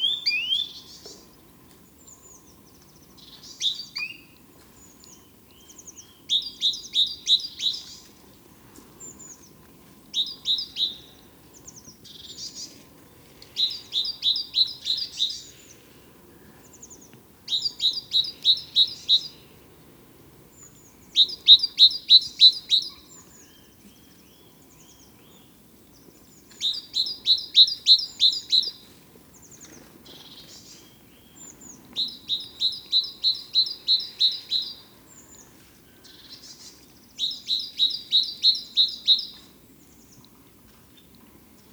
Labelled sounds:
Great Tit (Parus major)
- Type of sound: song